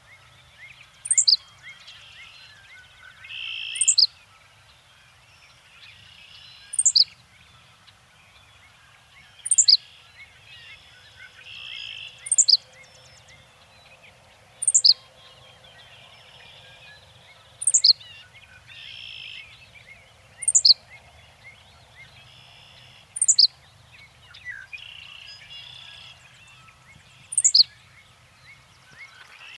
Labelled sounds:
Henslow's Sparrow (Centronyx henslowii)
- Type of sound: song